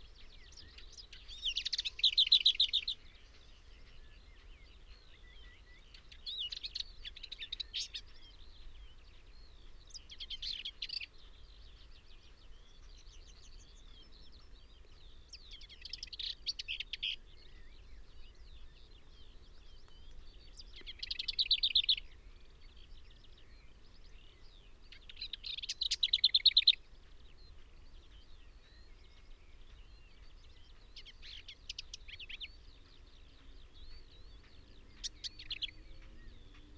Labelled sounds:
Lesser Whitethroat (Curruca curruca)
- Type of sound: song